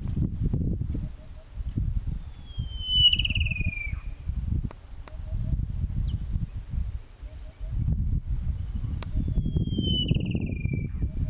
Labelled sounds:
African Rock Pipit (Anthus crenatus)
- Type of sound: song